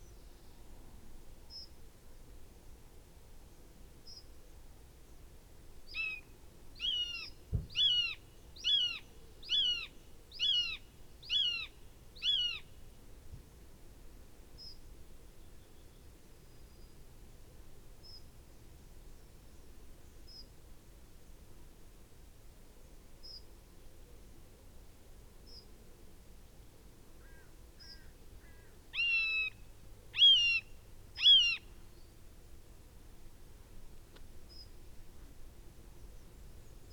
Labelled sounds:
Common Buzzard (Buteo buteo)
- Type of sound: call